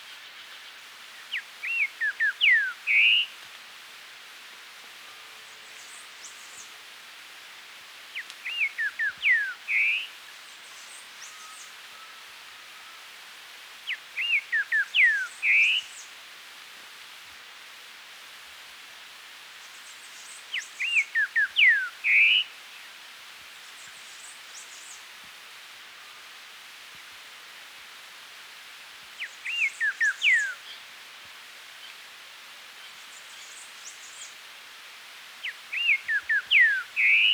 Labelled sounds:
Blue-grey Saltator (Saltator coerulescens)
- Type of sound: call, song
- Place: Rio Araguaia, Santana do Araguaia, Pará, Brazil
- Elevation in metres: 170
- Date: 1999-09-17 9:25
- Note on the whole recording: DCB 274-9C